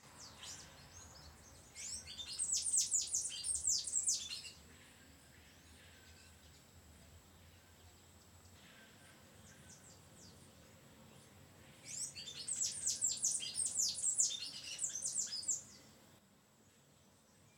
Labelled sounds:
Palm Tanager (Thraupis palmarum)
- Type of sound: song
- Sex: male
- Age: adult
- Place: Roura, Arrondissement of Cayenne, French Guiana
- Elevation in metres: 320
- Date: 2022-11-09